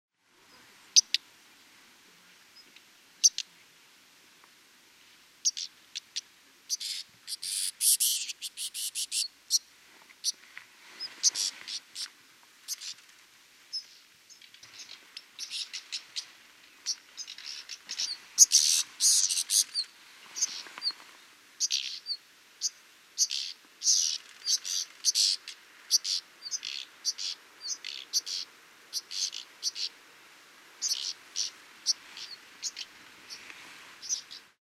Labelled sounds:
Black Redstart (Phoenicurus ochruros)